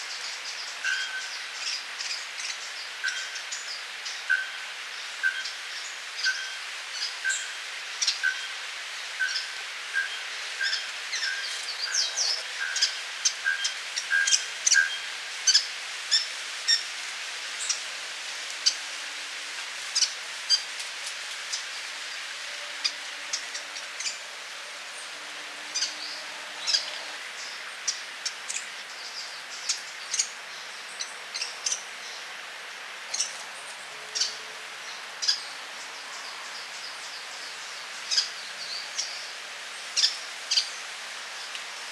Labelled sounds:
Oustalet's Tyrannulet (Phylloscartes oustaleti)